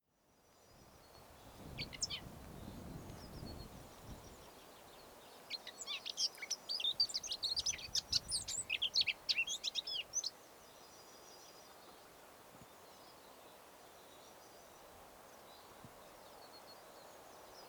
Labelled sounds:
Eurasian Blackcap (Sylvia atricapilla)
- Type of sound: song
- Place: Enzkreis (near Mühlacker), Karlsruhe, Baden-Württemberg, Germany
- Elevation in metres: 320
- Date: 2017-04-03 13:56